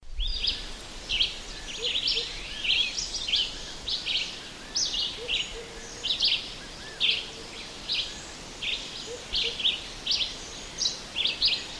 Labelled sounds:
Yellow-green Vireo (Vireo flavoviridis)
- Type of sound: song
- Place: Chocoyero - El Brujo Reserva Natural, Nicaragua
- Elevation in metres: 480
- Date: 2015-05-09 09:30
- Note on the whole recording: Dry and humid forest. At least 2 birds singing in the canopy